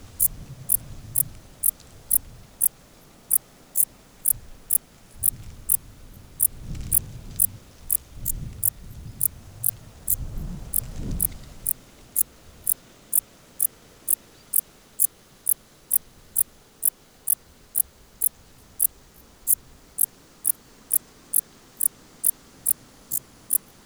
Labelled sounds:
Dark Bush-cricket (Pholidoptera griseoaptera)
- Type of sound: calling song
- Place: Bretagne, Crozon, E. Bouis, France
- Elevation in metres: 25
- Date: 1992-07-26 18:00